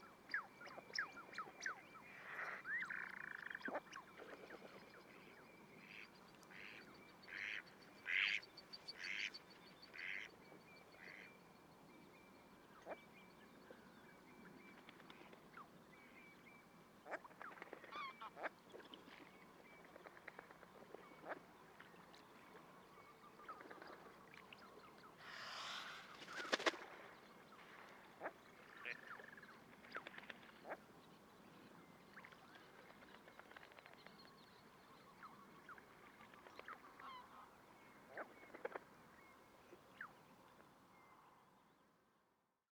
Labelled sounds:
Common Shelduck (Tadorna tadorna)
- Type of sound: call